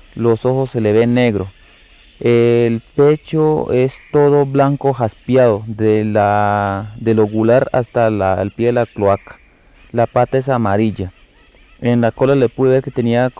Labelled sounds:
Barred Forest Falcon (Micrastur ruficollis)
- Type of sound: song